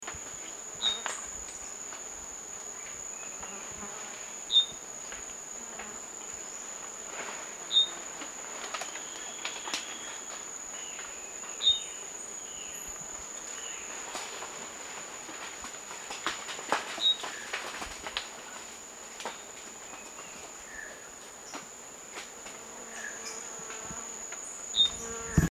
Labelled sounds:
Fiery-capped Manakin (Machaeropterus pyrocephalus)
- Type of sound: call
- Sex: male
- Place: Amajari, State of Roraima, Brazil
- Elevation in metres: 130
- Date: 2019-01-29 07:30